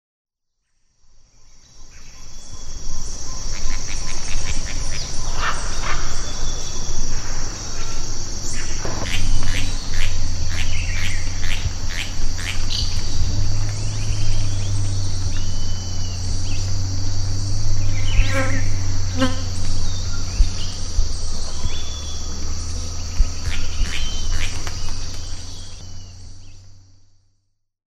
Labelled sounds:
Black-tailed Tityra (Tityra cayana)
- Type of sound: song
- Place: Presidente Figueiredo, Amazonas, Brazil
- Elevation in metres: 50
- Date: 2010-07-25 08:30